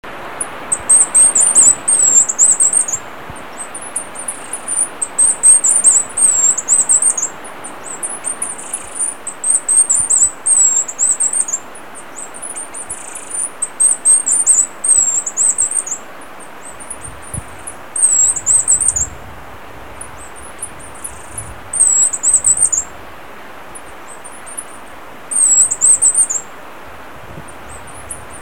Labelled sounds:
Chestnut-capped Brushfinch (Arremon brunneinucha)
- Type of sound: song
- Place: Lagunas Inahuanga, Rio Chotano drainage, Cajamarca, Peru
- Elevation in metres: 3200
- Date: 2004-07-12
- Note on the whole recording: phrase of about 4s. is repeated over and over